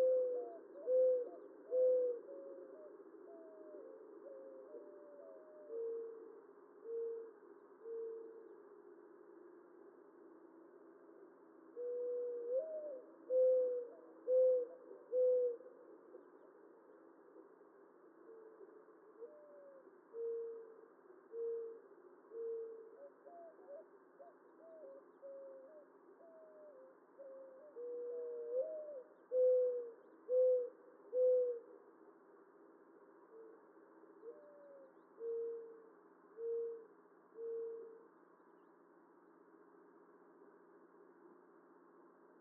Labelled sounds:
Mourning Dove (Zenaida macroura)